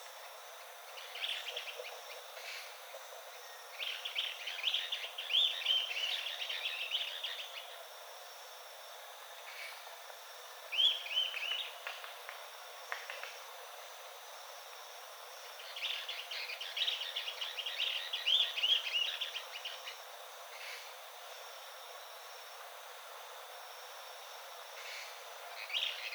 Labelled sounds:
Yungas Tyrannulet (Phyllomyias weedeni)